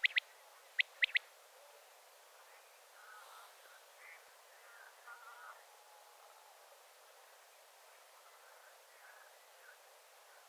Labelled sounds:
Common Quail (Coturnix coturnix)
- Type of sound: song